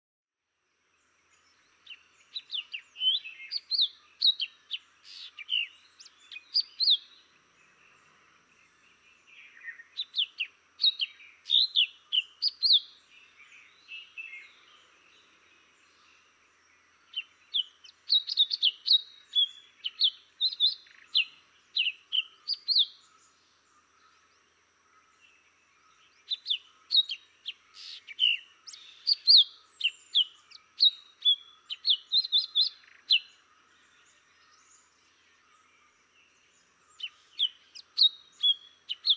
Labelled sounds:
Jerdon's Leafbird (Chloropsis jerdoni)
- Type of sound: song
- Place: Kitulgala village area, Sri Lanka
- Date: 2016-03-23 6:00